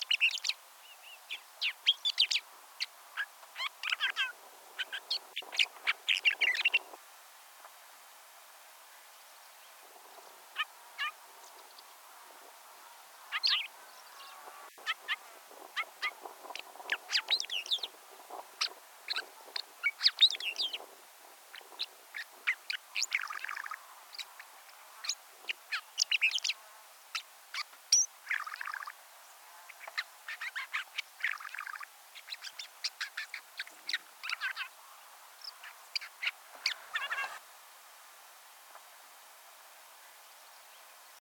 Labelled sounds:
Banded Martin (Neophedina cincta)
- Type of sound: song